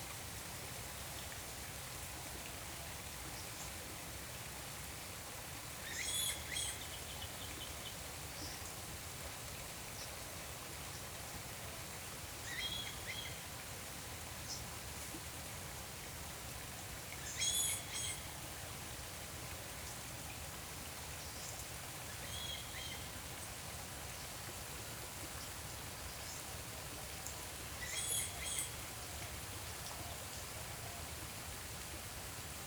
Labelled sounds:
Crested Serpent Eagle (Spilornis cheela)
- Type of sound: flight call